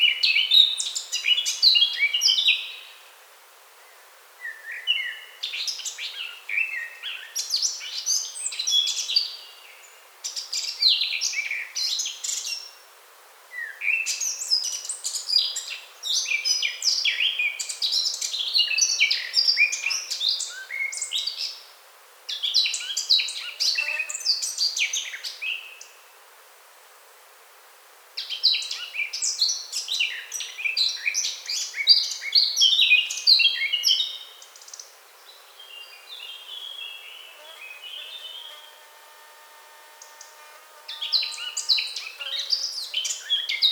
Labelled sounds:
Eurasian Blackcap (Sylvia atricapilla)
- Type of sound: song